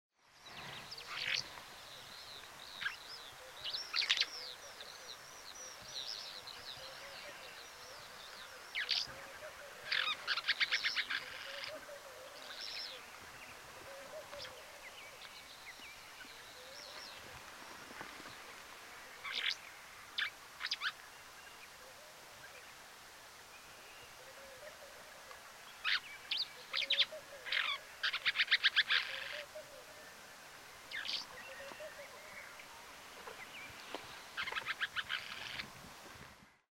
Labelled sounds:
Rock Martin (Ptyonoprogne fuligula)
- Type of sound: song
- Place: Spitzkoppe, Namibia
- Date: 2016-11-10 6:30